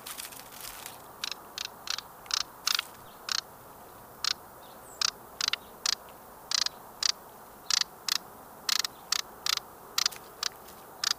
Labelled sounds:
Wrentit (Chamaea fasciata)
- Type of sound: call